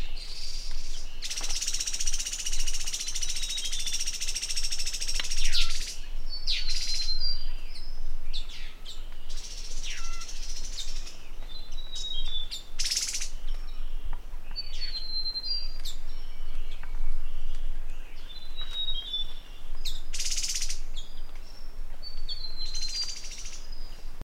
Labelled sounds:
White-breasted Parrotbill (Psittiparus ruficeps)
- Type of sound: call